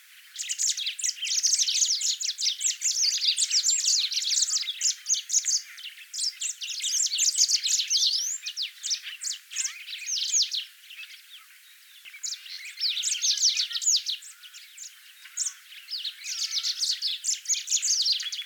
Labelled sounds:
Reichenow's Seedeater (Crithagra reichenowi)
- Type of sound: song
- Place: Karatu, Arusha Region, Tanzania
- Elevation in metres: 1500
- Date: 2018-06-08 18:00
- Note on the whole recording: Unidentified Canary observed singing at the time of recording. Unfortunately no photo of the bird. Reichenow's Seedeater seems most likely